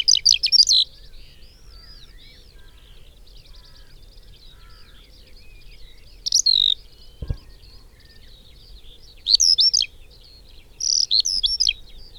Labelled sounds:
Eurasian Skylark (Alauda arvensis)
- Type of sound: song